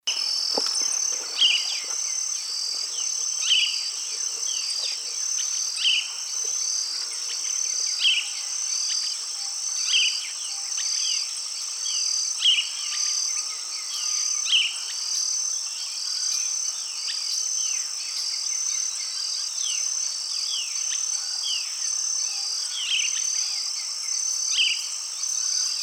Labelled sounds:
Boat-billed Flycatcher (Megarynchus pitangua)
- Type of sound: dawn song
- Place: Portillo, S of Iberia, Madre de Dios, Peru
- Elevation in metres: 300
- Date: 2011-11-19 05:00
- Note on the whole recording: Song from unseen bird across grassy field from where I'm standing. A dawn song, but not including all elements of 'complete' dawn song. Bird not seen